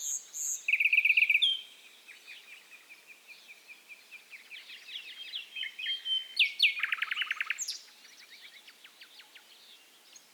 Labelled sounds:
Common Nightingale (Luscinia megarhynchos)
- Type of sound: song